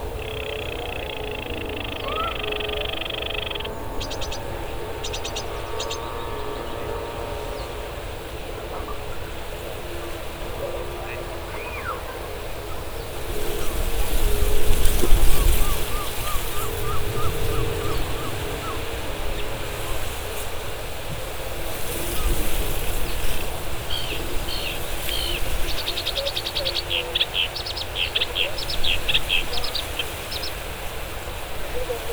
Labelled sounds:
Sedge Warbler (Acrocephalus schoenobaenus)
- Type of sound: song